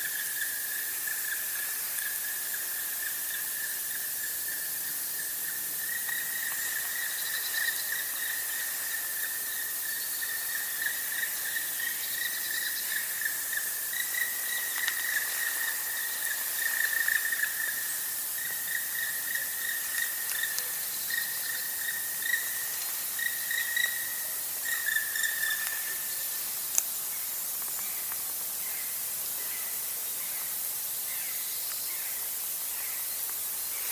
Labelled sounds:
Black Woodpecker (Dryocopus martius)
- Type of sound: call, flight call
- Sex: female, male
- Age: adult
- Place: Spielplatz Mühltalstraße, Heidelberg, Germany
- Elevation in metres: 200
- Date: 0221-03-21 11:19